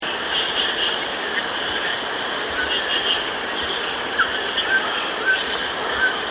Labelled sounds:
Masked Tanager (Stilpnia nigrocincta)
- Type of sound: song
- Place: Serranía Cuchilla, Pilón Lajas Biosphere Reserve, Beni, Bolivia
- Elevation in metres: 500
- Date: 1998-10-20 18:19
- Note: Unless your ears are very good at discerning high-pitched sounds, I advise you to inspect the sonogram! After playback